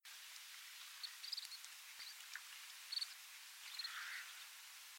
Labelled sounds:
Temminck's Stint (Calidris temminckii)
- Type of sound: flight call
- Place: Great Britain (near Sandwich Bay), Kent, England, United Kingdom
- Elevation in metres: 0
- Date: 2015-08-20 15:00